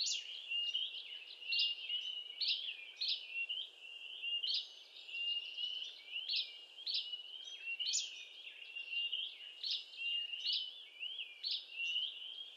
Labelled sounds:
Buff-breasted Flycatcher (Empidonax fulvifrons)
- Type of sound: dawn song